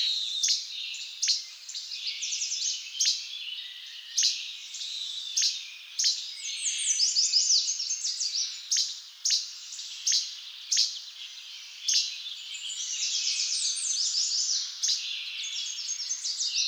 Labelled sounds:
Least Flycatcher (Empidonax minimus)